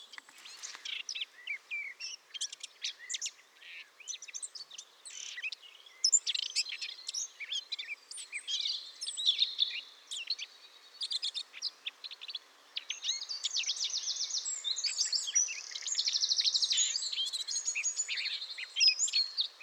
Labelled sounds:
Eurasian Blackcap (Sylvia atricapilla)
- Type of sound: subsong
- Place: Moisson, Yvelines, Île-de-France, France
- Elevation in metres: 30
- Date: 2020-03-14 07:30